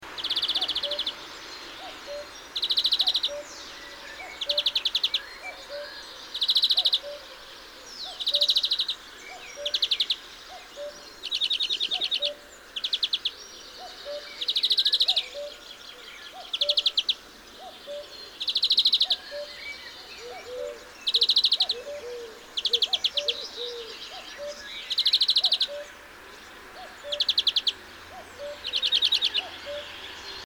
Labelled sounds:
European Greenfinch (Chloris chloris)
- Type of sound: song
- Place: Żyrzyn, Poland
- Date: 2012-05-14 04:30